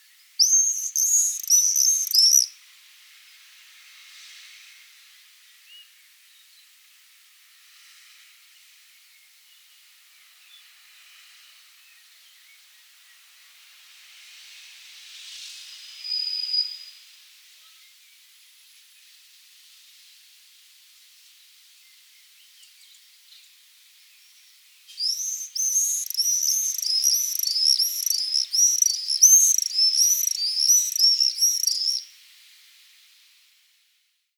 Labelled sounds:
Common Swift (Apus apus)
- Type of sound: call